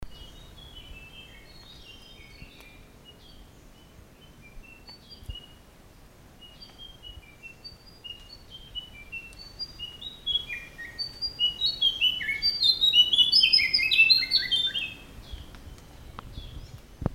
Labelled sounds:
White-browed Shortwing (Brachypteryx montana)
- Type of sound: song
- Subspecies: saturata
- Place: Sumatra, Gunung Kerinci, Indonesia
- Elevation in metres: 1900
- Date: 2019-11-23 07:00